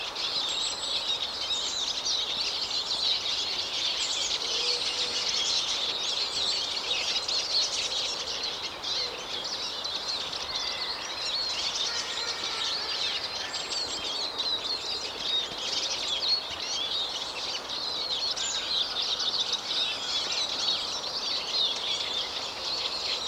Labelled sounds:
Eurasian Siskin (Spinus spinus)
- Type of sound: song
- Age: adult
- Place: Arrondissement d'Avranches (near Jullouville), Manche, Normandy, France
- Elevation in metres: 10
- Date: 2023-02-04 15:30